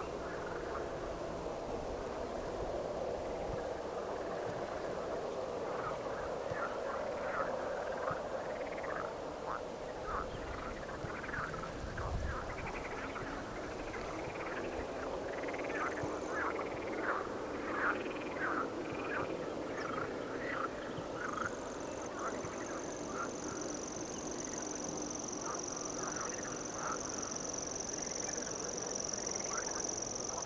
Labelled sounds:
Common Grasshopper Warbler (Locustella naevia)
- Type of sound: song